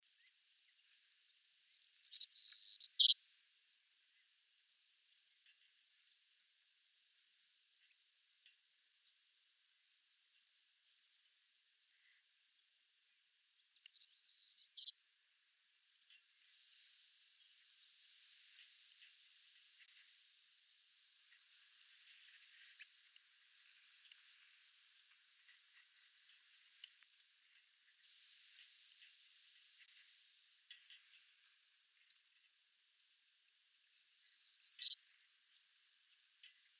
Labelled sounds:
Savannah Sparrow (Passerculus sandwichensis)
- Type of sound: song
- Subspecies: nevadensis
- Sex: male
- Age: adult
- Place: Ruby Lake National Wildlife Refuge, Elko County, Nevada, United States
- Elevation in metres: 1800
- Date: 2018-06-10 08:48
- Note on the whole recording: individual no 2 recorded on this date (of five plus)